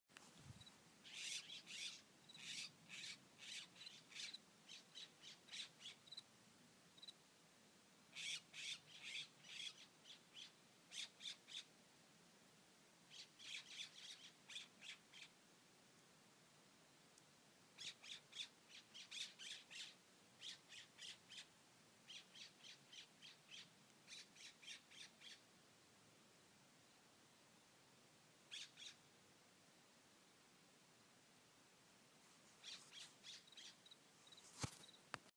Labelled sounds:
Woodhouse's Scrub Jay (Aphelocoma woodhouseii)
- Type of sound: call
- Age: juvenile
- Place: Pinenut Mountains, Sunrise Pass Road, Lyon County, Nevada, United States
- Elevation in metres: 1900
- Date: 2015-07-16 09:00
- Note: This was two seemingly independent adult-sized (but still with apparent gape and juvenile plumage characteristics) juveniles calling from a pinyon-juniper hillside bordering a wide sagebrush plain. The closer bird is about 20ft from me and the farther one is 60ft or so